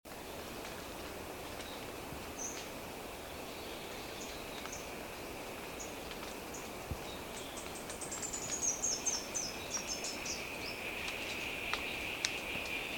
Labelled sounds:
Three-striped Warbler (Basileuterus tristriatus)
- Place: Vereda Carrizal, Sisavita, Colombia
- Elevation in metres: 2150
- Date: 2002-04-01